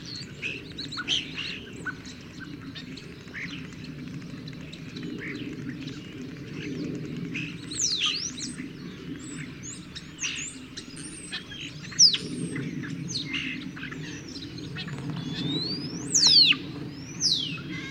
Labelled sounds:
Common Starling (Sturnus vulgaris)